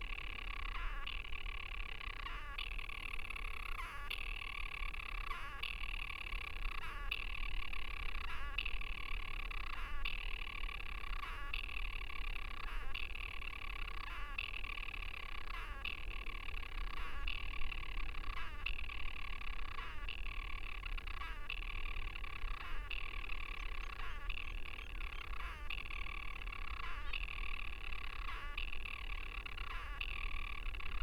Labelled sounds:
European Storm Petrel (Hydrobates pelagicus)
- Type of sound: song